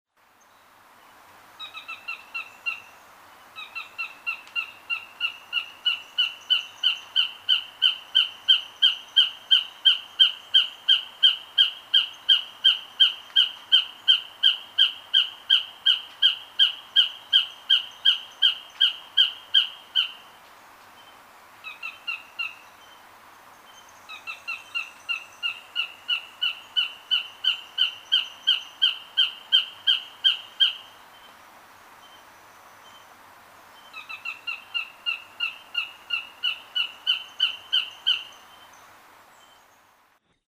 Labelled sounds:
Choco Tapaculo (Scytalopus chocoensis)
- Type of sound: song
- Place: Esmeraldas: El Cristal Alto, Río Pachamama valley, Ecuador
- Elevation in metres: 1250